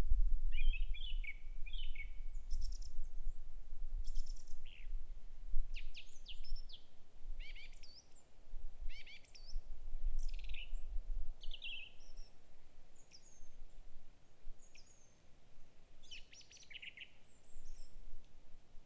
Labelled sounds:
Song Thrush (Turdus philomelos)
- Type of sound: song